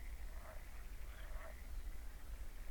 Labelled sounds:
Baillon's Crake (Zapornia pusilla)
- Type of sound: Contact call, call
- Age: adult
- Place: Arrondissement d'Abbeville (near Port-le-Grand), Somme, Hauts-de-France, France
- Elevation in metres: 0
- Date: 2021-05-30 02:05